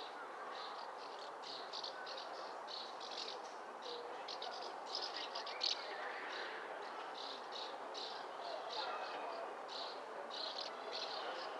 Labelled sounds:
Common House Martin (Delichon urbicum)
- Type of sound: flight call